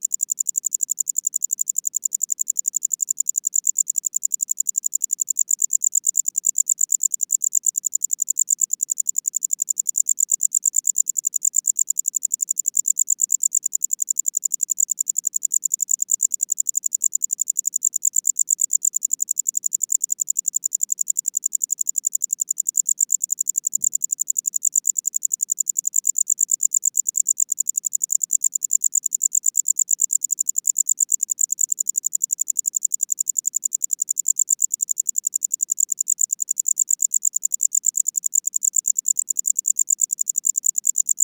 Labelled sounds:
Indian House Cricket (Gryllodes sigillatus)
- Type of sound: calling song
- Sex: male
- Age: adult
- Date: 2022-11-21 06:02
- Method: studio recording